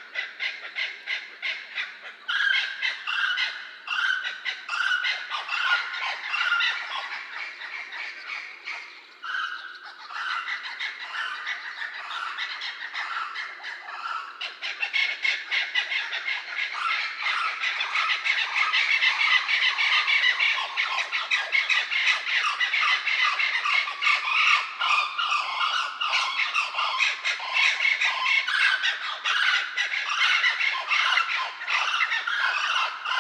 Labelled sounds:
Blue-winged Kookaburra (Dacelo leachii)
- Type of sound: song